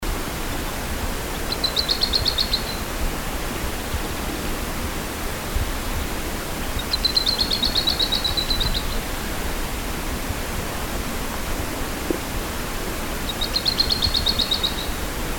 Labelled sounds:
Scale-throated Earthcreeper (Upucerthia dumetaria)
- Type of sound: song
- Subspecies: hypoleuca
- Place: La Rioja: near Tres Piedras, Serranías del Famatina, Argentina
- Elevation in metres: 3140
- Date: 2019-11-02 20:20